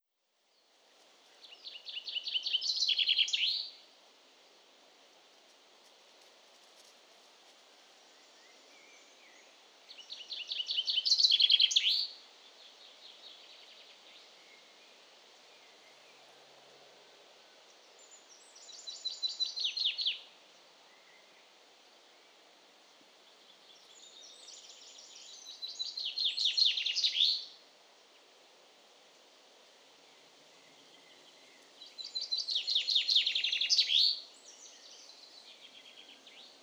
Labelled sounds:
Common Chaffinch (Fringilla coelebs)
- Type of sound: song
- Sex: male
- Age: adult
- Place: Embalse da Fervenza, Brandomil, Zas, Galicia, Spain
- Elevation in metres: 280
- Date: 2023-07-03 11:00